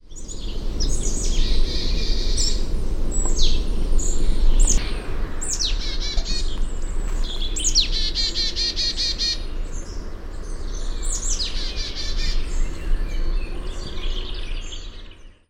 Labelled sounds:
Marsh Tit (Poecile palustris)
- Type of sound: alarm call
- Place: Lideby, Salem Municipality, Stockholms län, Sweden
- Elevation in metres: 40
- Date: 2020-05-27 10:00